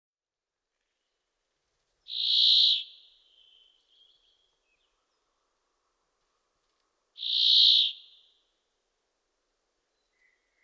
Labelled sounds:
Brambling (Fringilla montifringilla)
- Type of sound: song
- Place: Ruokojänkkä, Karesuando, Torne lappmark, Sweden
- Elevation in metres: 360
- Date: 2023-06-03 20:23
- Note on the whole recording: SNR: 65 dB(ISO/ITU) Recorded: Area and habitat: A virgin forest of mainly pine near a small lake with marshes in the surroundings (Pessinki Alpine Virgin Forest Nature Reserve). Bird observations: A Brambling sings from a tree. Another Brambling is heard singing 50 to 100 metres away. Weather conditions: Cloudy. Temperature: 4°C/39.2°F. Westerly light breeze. Sound classification and rendering: Cramp, S. and Perrins, C. M. (ed.) (1994) The Birds of the Western Palearctic, Volume 8: Crows to Finches. Oxford University Press, Oxford. Other discernible species: